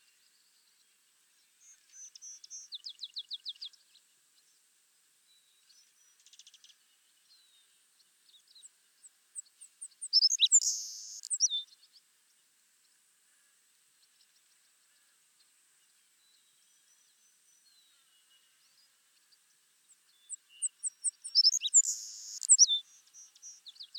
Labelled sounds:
Savannah Sparrow (Passerculus sandwichensis)
- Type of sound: song